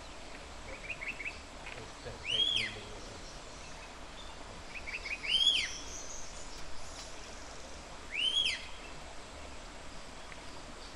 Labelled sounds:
Tristram's Starling (Onychognathus tristramii)
- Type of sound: call